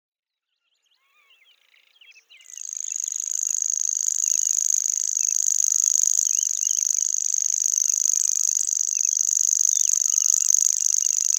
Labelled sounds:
Common Grasshopper Warbler (Locustella naevia)
- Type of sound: song
- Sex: male
- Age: adult
- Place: Biebrza and Narew Valley, Poland
- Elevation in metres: 110
- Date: 2019-05-11 06:00